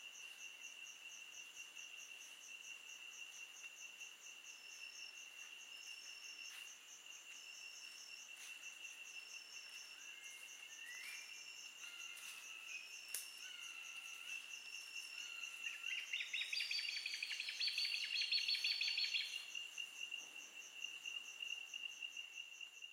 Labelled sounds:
African Pied Hornbill (Lophoceros fasciatus)
- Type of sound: song